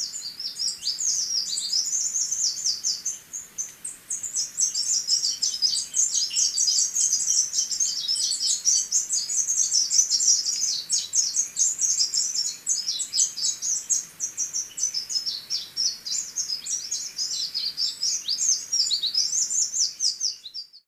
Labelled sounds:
Spectacled Whitestart (Myioborus melanocephalus)